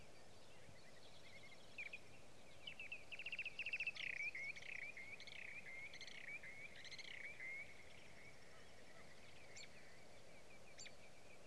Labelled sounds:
Short-billed Dowitcher (Limnodromus griseus)
- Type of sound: song
- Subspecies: caurinus
- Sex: male
- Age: adult
- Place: Tagish, Yukon, Canada
- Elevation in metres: 800
- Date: 2022-05-21 06:00
- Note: Known breeding site